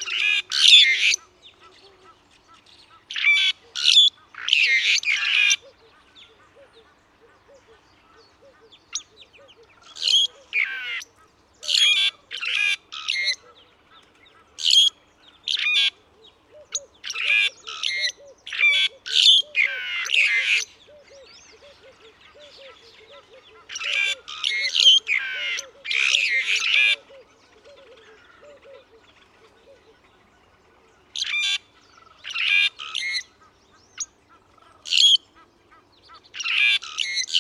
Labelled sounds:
Grey-backed Fiscal (Lanius excubitoroides)
- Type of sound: song
- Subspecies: intercedens
- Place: Lake Awassa, Ethiopia
- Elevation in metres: 1700
- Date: 2015-01-09 07:20
- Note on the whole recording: natural vocalization; song? from four birds interacting near the top of a tall bush along the brushy margin of a field